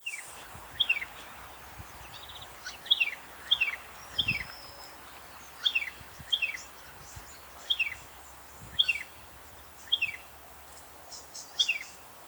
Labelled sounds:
Striated Pardalote (Pardalotus striatus)
- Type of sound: call
- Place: Miandetta, Devonport City Council, Tasmania, Australia
- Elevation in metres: 10
- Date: 2017-03-01 08:41